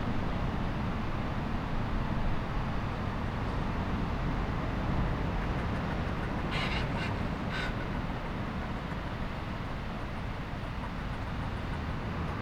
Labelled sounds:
Northern Fulmar (Fulmarus glacialis)
- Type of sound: call